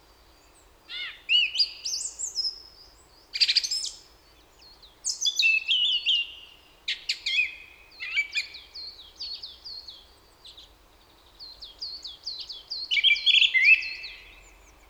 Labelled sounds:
Song Thrush (Turdus philomelos)
- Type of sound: song